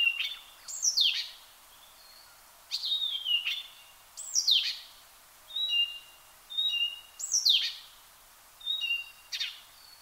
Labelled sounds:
Blyth's Reed Warbler (Acrocephalus dumetorum)